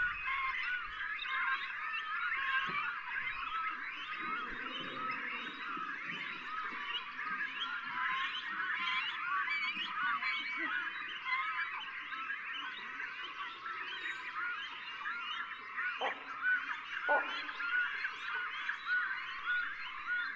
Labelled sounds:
Great Cormorant (Phalacrocorax carbo)